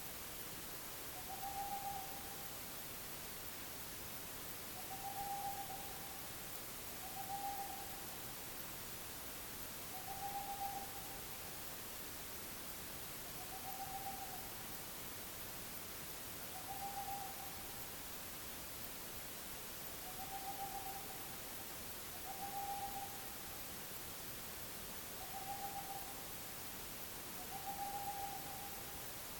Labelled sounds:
Boreal Owl (Aegolius funereus)